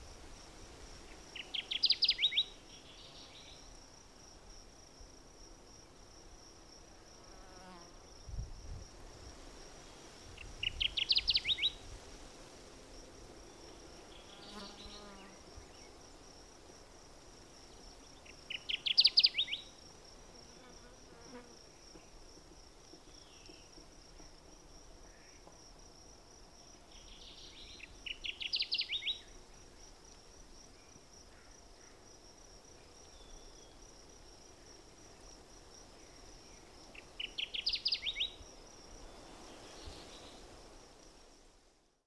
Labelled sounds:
Kirtland's Warbler (Setophaga kirtlandii)
- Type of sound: song